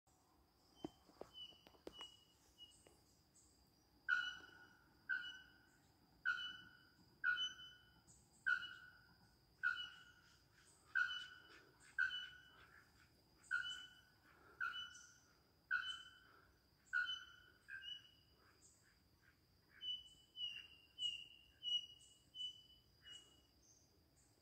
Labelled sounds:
Bare-throated Bellbird (Procnias nudicollis)
- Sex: male
- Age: juvenile
- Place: Parque Nacional Iguazú. RN 101., Argentina
- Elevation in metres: 260
- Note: Palmital, con abundante Guatambú y sotobosque de tránsito medio, no muy cerrado